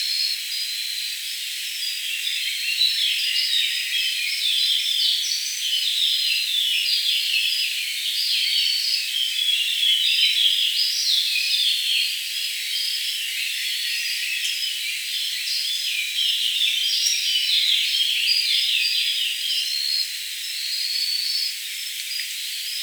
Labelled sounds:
Pemba Sunbird (Cinnyris pembae)
- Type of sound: song
- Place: Pemba North, Ngezi Forest edge, Tanzania
- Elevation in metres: 35
- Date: 2021-01-14 06:04